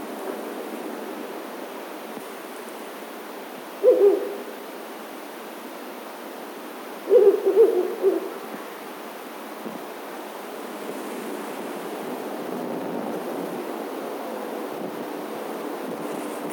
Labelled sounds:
Ural Owl (Strix uralensis)
- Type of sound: song